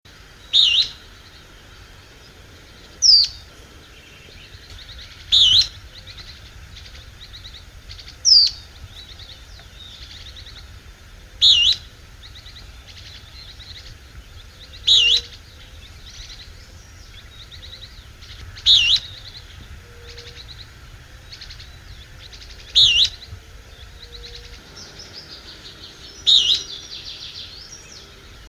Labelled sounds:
Greenish Elaenia (Myiopagis viridicata)
- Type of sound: call
- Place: Parque Estadual Mata dos Godoy, Londrina, Parana, Brazil
- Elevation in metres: 600
- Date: 2011-11-04 07:09